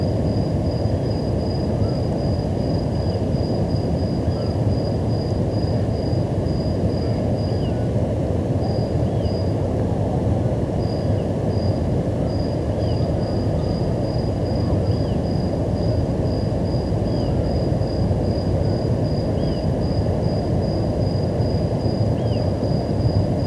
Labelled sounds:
Little Ringed Plover (Charadrius dubius)
- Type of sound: nocturnal flight call
- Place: Baratier, Hautes-Alpes, Provence-Alpes-Côte d'Azur, France
- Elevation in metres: 800
- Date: 2020-08-28 00:46
- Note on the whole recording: charadrius dubius petit gravelot little ringed plover for confirmation Thanks